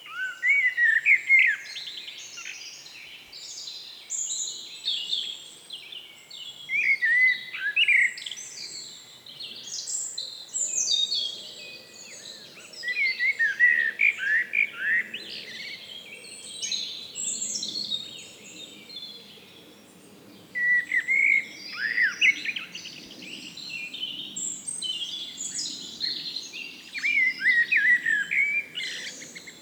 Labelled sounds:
Common Blackbird (Turdus merula)
- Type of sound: song